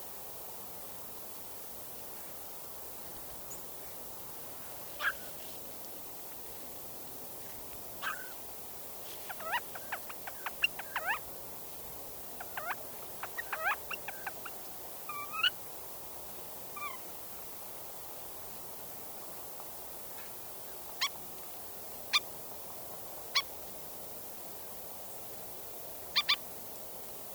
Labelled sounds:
Common Starling (Sturnus vulgaris)